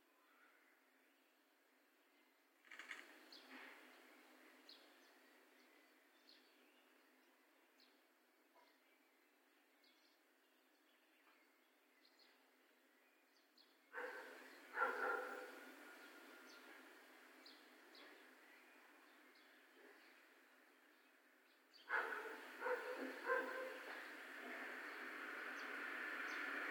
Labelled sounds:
Common Blackbird (Turdus merula)
- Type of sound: song